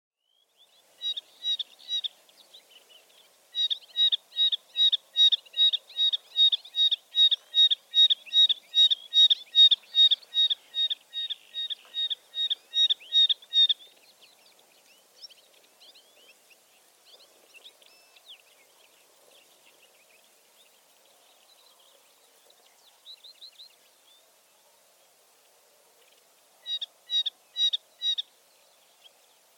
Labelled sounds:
Karoo Eremomela (Eremomela gregalis)
- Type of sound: call, song, Very soft contact calls
- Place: CVP1, Aberdeen Plain, Sarah Baartman District Municipality, Eastern Cape, South Africa
- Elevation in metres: 850
- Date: 2022-06-27 11:22